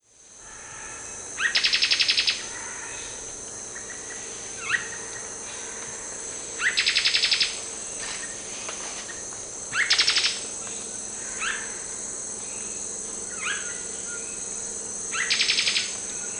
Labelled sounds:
Bluish-slate Antshrike (Thamnomanes schistogynus)
- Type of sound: call
- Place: Madre de Dios, CICRA-Los Amigos Research Station, Peru
- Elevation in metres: 280
- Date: 2010-08-18 07:00
- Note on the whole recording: undergrowth of lowland tropical forest with some bamboo; Field Number: JRS 010